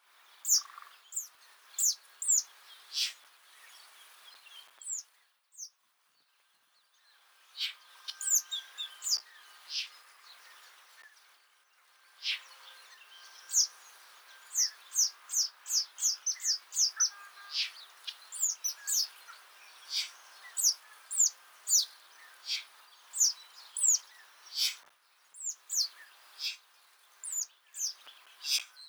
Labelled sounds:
Black-headed Weaver (Ploceus melanocephalus)
- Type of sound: call
- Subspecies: melanocephalus
- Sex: male
- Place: Technopôle, Dakar, Senegal
- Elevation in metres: 0
- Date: 2019-04-13 08:00